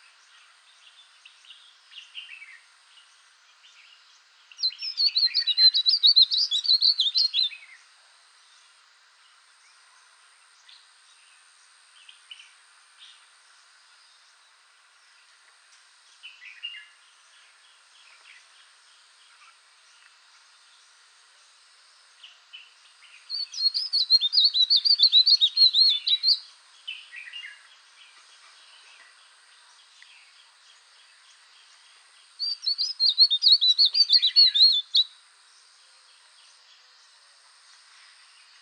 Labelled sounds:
Verditer Flycatcher (Eumyias thalassinus)
- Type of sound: song